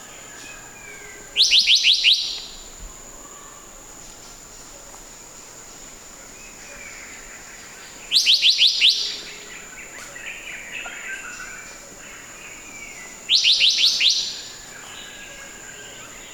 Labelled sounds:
Fraser's Rufous Thrush (Stizorhina fraseri)
- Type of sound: song
- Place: Bughendera, Bundibugyo, Western Region, Uganda
- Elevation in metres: 700
- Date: 2018-07-23 00:00